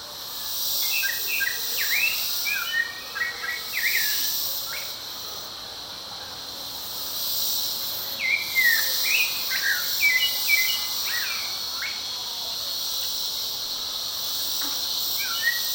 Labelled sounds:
Clay-colored Thrush (Turdus grayi)
- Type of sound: song